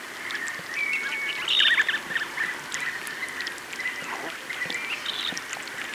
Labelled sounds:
Dunlin (Calidris alpina)
- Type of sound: flight call
- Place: Dragey-Ronthon, Manche, Normandy, France
- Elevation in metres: 10
- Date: 2019-08-24 22:00